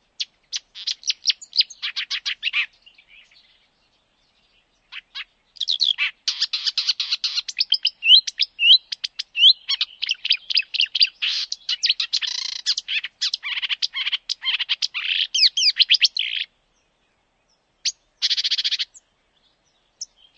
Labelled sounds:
Marsh Warbler (Acrocephalus palustris)